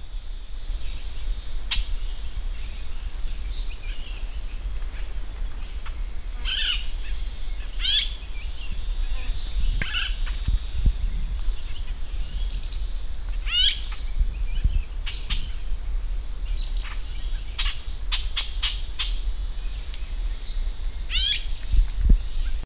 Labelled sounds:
Olive Bulbul (Iole viridescens)
- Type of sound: call